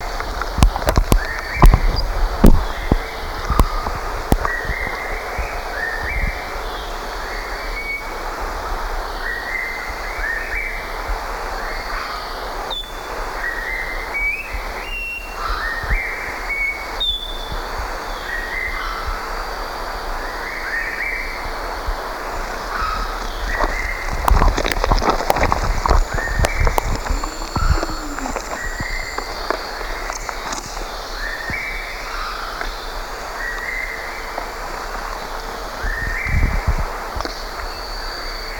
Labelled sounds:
Ornate Pitta (Pitta concinna)
- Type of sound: song
- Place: Flores, Raren, Indonesia
- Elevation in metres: 450
- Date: 1997-08-08
- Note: Quiet in background